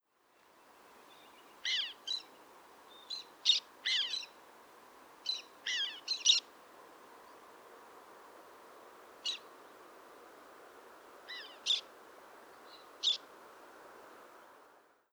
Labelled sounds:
Black Tern (Chlidonias niger)
- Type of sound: flight call
- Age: adult, juvenile
- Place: Aardlapalu, Kastre Rural Municipality, Tartu maakond, Estonia
- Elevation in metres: 30
- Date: 2022-08-08 06:30
- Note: Adults and juveniles in flight. hpf